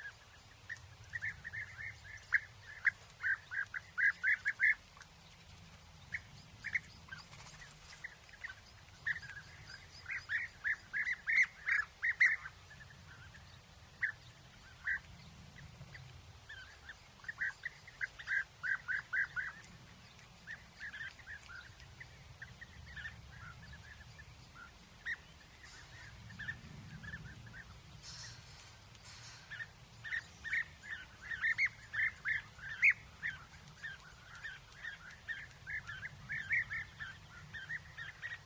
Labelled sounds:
European Bee-eater (Merops apiaster)